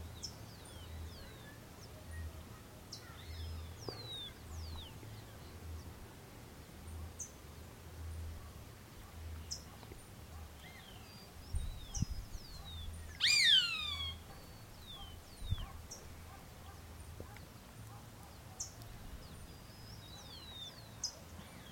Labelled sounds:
Roadside Hawk (Rupornis magnirostris)
- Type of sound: call